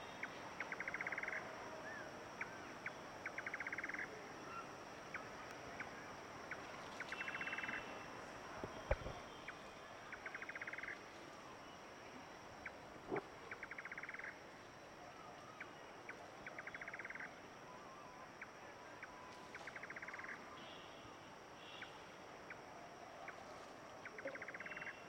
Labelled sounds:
Indian Nightjar (Caprimulgus asiaticus)
- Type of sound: call
- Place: Tirupati, Chittoor, Andhra Pradesh, India
- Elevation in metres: 140
- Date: 2020-04-01 19:12
- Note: My house is at the edge of the Seshachalam reserve forest in Tirupati. This call was recorded from my terrace during the Corona Virus 21 day lockdown in India while enjoying some popcorn, coffee and good times with friends